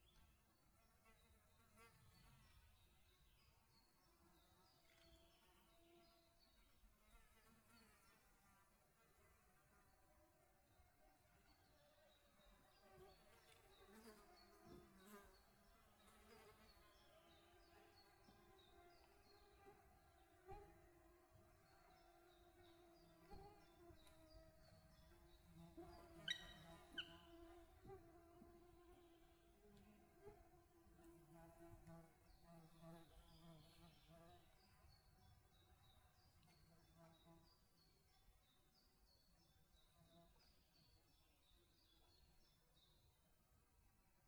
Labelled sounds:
Black Woodpecker (Dryocopus martius)
- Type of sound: flight call